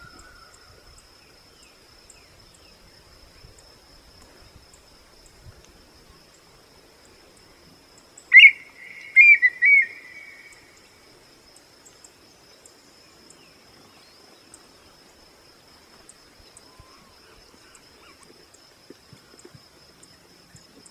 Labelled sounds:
Red-winged Tinamou (Rhynchotus rufescens)
- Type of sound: song
- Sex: male
- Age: adult
- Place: Laurentino, Santa Catarina, Brazil
- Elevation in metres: 700
- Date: 2019-10-26 10:00